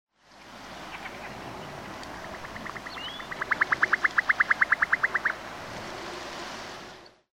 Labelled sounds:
Slender-tailed Nightjar (Caprimulgus clarus)
- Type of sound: call
- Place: Bilen Lodge area, Ethiopia
- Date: 2015-12-06 19:00